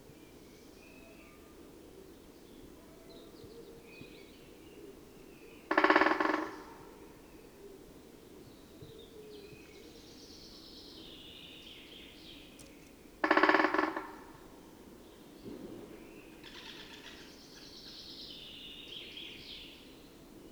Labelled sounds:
Great Spotted Woodpecker (Dendrocopos major)